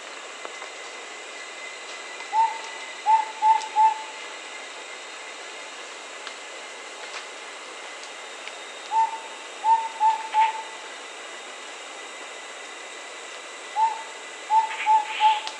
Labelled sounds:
Fluffy-backed Tit-Babbler (Macronus ptilosus)